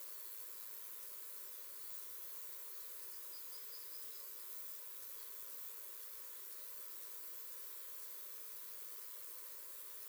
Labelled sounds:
Eurasian Blackcap (Sylvia atricapilla)
- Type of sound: song